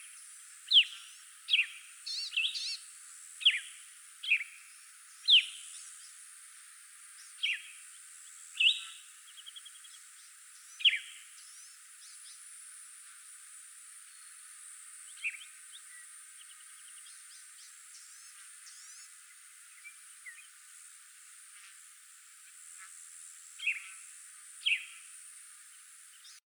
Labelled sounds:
Grey Vireo (Vireo vicinior)
- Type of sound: song